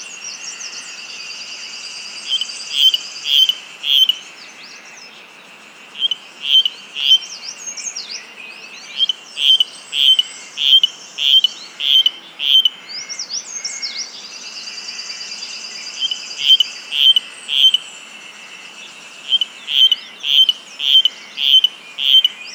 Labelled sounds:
Sichuan Bush Warbler (Locustella chengi)
- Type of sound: song